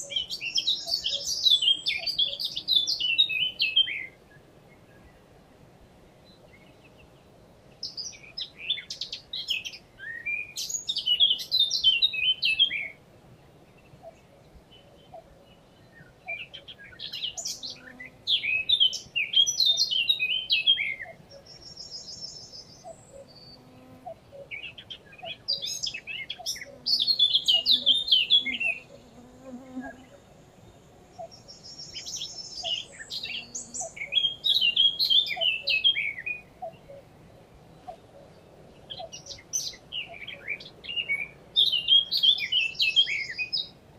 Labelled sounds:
Eurasian Blackcap (Sylvia atricapilla)
- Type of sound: song